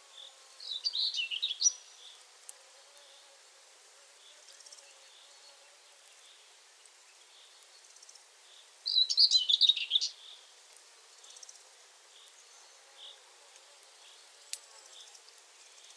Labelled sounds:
Common Whitethroat (Curruca communis)
- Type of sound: song